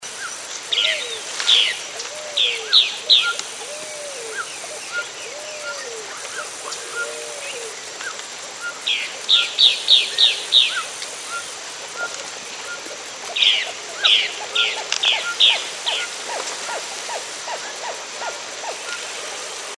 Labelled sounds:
Three-striped Flycatcher (Conopias trivirgatus)
- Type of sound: song
- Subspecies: berlepschi
- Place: Ilha Anavilhanas, west of Manaus, Brazil
- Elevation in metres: 20
- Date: 2006-01-25 16:00
- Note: Two indiv, presumably a pair